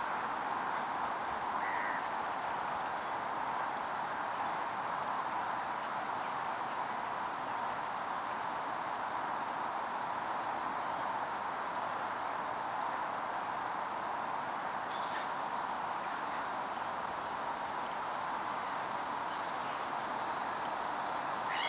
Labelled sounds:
Black-headed Gull (Chroicocephalus ridibundus)